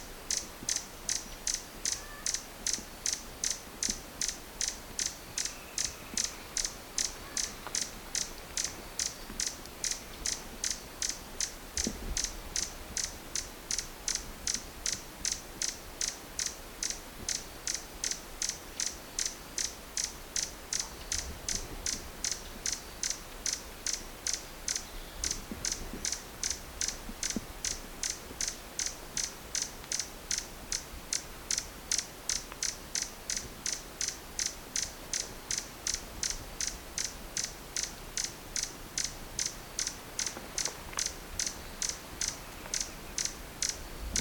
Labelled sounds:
White-bellied Hummingbird (Elliotomyia chionogaster)
- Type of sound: call